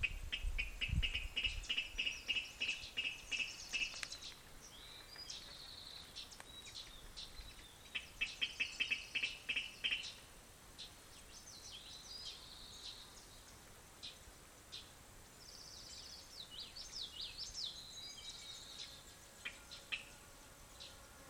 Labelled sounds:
Virginia Rail (Rallus limicola)
- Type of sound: call